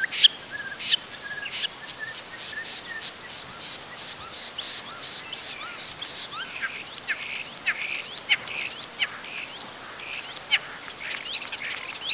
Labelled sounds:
Common Starling (Sturnus vulgaris)
- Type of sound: song